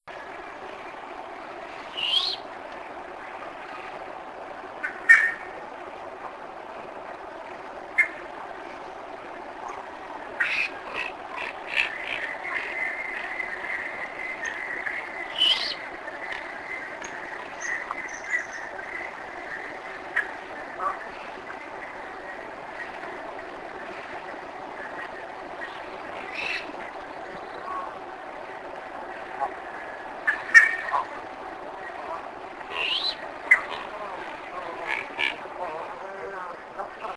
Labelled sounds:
Neotropic Cormorant (Nannopterum brasilianum)
- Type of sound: call
- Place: Romulo Gallegos, Apure, Venezuela
- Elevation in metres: 70
- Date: 2008-02-20 18:00